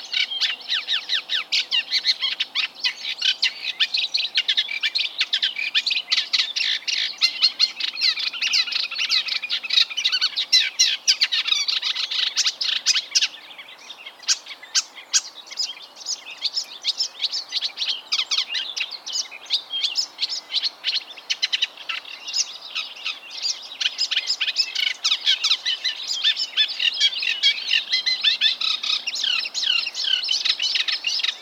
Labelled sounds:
Eurasian Reed Warbler (Acrocephalus scirpaceus)
- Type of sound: song